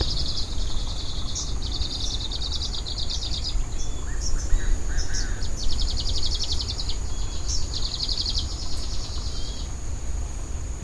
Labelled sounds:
Arctic Warbler (Phylloscopus borealis)
- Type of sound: call, song
- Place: Hanoi, Vietnam
- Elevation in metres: 20
- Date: 2015-04-27 11:30
- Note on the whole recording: several migrant birds